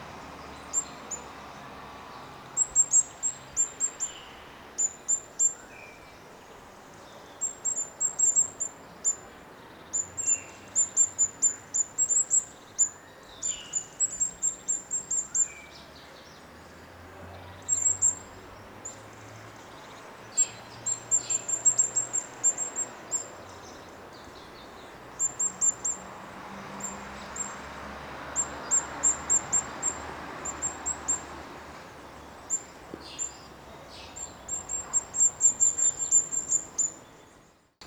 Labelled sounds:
Common Firecrest (Regulus ignicapilla)
- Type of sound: call